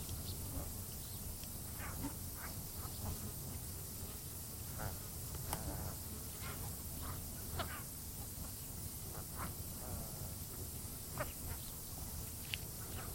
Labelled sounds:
Lesser Flamingo (Phoeniconaias minor)
- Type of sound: call